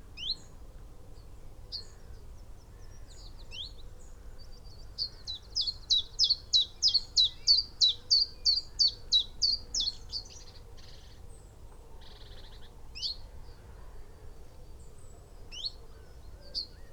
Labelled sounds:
Common Chiffchaff (Phylloscopus collybita)